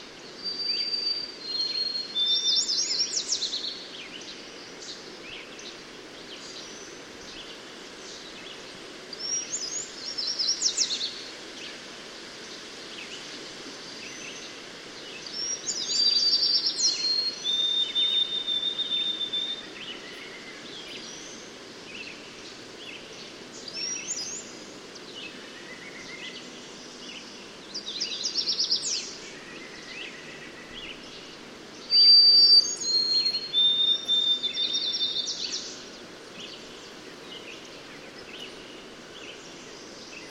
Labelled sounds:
White-throated Sparrow (Zonotrichia albicollis)
- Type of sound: song